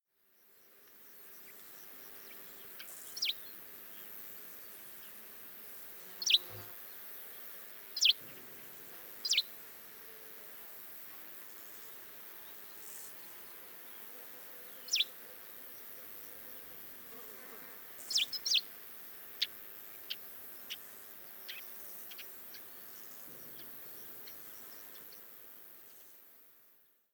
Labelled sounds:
Eurasian Tree Sparrow (Passer montanus)
- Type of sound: call
- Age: adult
- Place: Karcag, Karcag District, Jász-Nagykun-Szolnok, Hungary
- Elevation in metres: 80
- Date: 2021-07-03 13:36